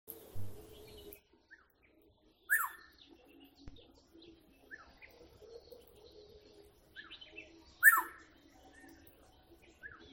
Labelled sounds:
Rusty-cheeked Scimitar Babbler (Erythrogenys erythrogenys)
- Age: adult
- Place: Glenburn tea estate, India
- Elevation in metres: 900
- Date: 2019-01-02 08:00
- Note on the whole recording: a group of 5 birds were spotted under a clump of bamboo thickets foraging among the trash dumped there